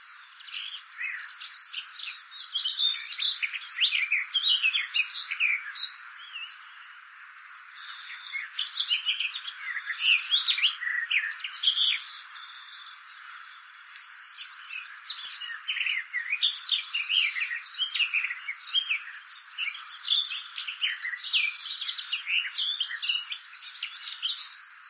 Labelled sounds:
Garden Warbler (Sylvia borin)
- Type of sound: song
- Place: Amsterdam, Amsterdam, Noord-Holland, Netherlands
- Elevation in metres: 0
- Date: 2013-05-03 13:00